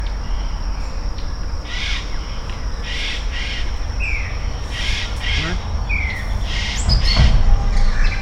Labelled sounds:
Eurasian Jay (Garrulus glandarius)
- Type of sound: call
- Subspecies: sinensis
- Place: Meitian Zhou, Wuyuan, Jiangxi Province, China
- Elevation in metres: 80
- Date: 2017-04-23 17:30